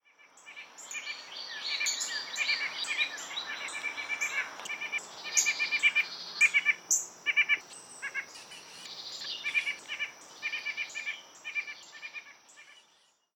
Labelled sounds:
White-breasted Nuthatch (Sitta carolinensis)
- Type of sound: alarm call
- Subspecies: carolinensis
- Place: Skidaway Island, Chatham County, GA USA, United States
- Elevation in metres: 0
- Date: 2020-06-03 07:30